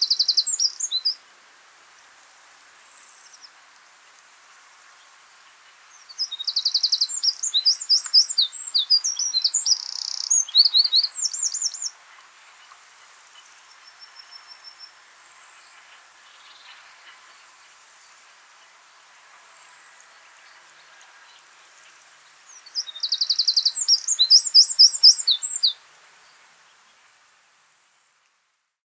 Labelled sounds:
Eurasian Wren (Troglodytes troglodytes)
- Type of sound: song